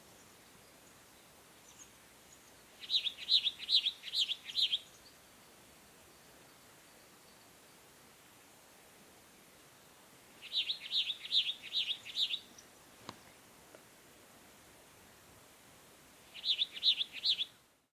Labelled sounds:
Sombre Tit (Poecile lugubris)
- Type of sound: song